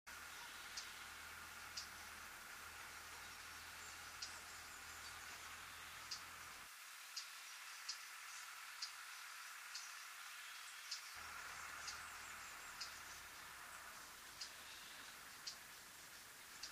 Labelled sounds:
Eurasian Blackcap (Sylvia atricapilla)
- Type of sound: call
- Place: arroyo algarbe, hinojos, huelva, andalucía, Spain
- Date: 2015-12-02